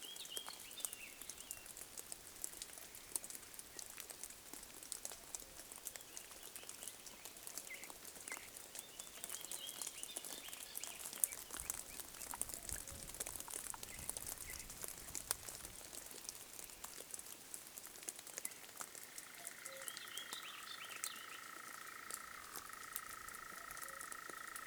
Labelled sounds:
European Nightjar (Caprimulgus europaeus)
- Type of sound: song